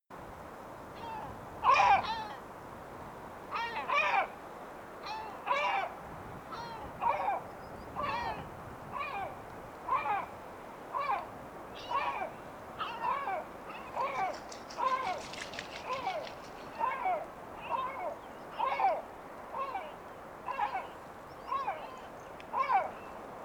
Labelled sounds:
Great Black-backed Gull (Larus marinus)
- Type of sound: flight call
- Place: Port du Pavé (near Charron), Charente-Maritime, Nouvelle-Aquitaine, France
- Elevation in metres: 0
- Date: 2021-02-18 16:00